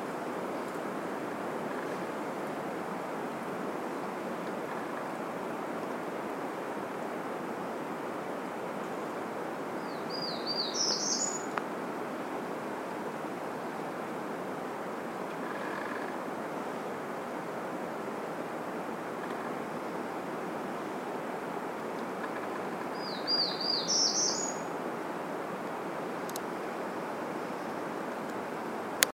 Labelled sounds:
Townsend's Warbler (Setophaga townsendi)
- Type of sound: song